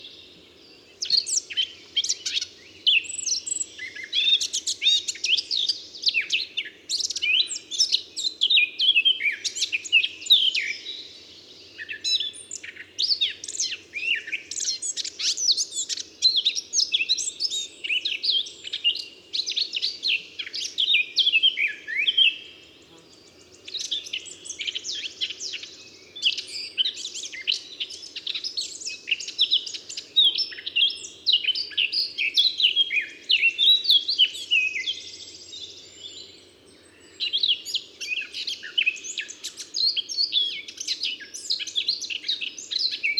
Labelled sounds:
Eurasian Blackcap (Sylvia atricapilla)
- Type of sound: song
- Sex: male
- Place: Penderi, Valles pagasts, Latvia
- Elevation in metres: 50
- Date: 2006-05-05 08:44